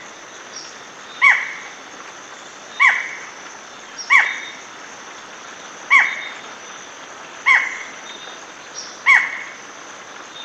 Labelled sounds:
Plumbeous Forest Falcon (Micrastur plumbeus)
- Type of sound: call